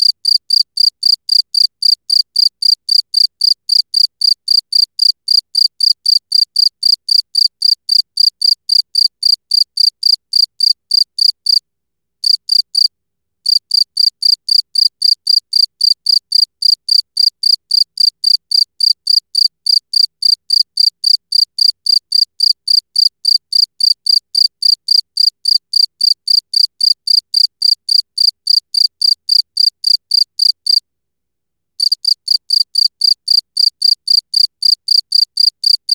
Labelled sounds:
Field Cricket (Gryllus campestris)
- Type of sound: calling song